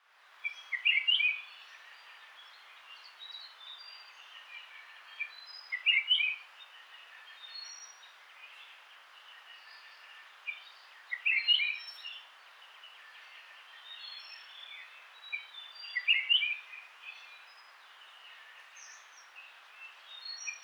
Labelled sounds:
Black-crested Bulbul (Rubigula flaviventris)
- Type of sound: song
- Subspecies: vantynei
- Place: Nam Kat Yorla Pa (waterfall road), Oudomxay, Laos
- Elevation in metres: 800
- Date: 2021-03-09 06:20
- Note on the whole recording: One two-toned song nearby, then another bird singing in the distance; Ssp. assumed based on range description in BOW